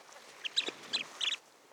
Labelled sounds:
Curlew Sandpiper (Calidris ferruginea)
- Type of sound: flight call
- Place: Durgun, Khovd, Mongolia
- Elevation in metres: 1200
- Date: 2022-09-03 09:00